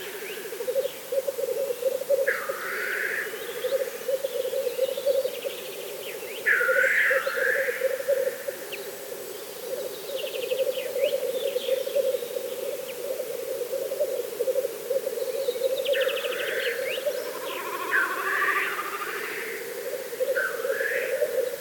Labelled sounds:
Black Grouse (Lyrurus tetrix)
- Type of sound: song